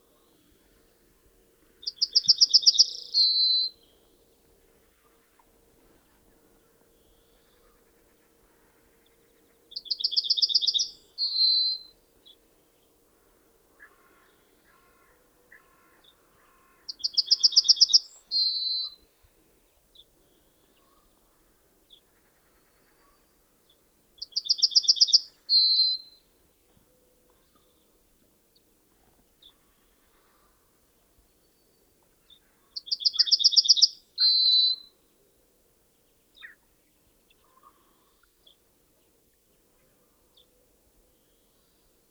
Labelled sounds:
Yellowhammer (Emberiza citrinella)
- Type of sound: song